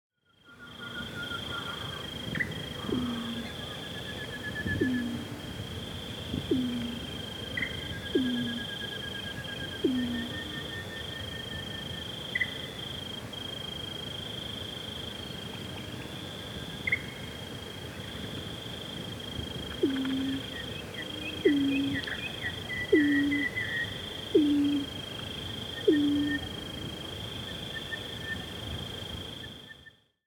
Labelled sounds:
Little Buttonquail (Turnix velox)
- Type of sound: song
- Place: Paroo Darling National Park, New South Wales, Australia
- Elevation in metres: 120
- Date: 2020-08-29 18:30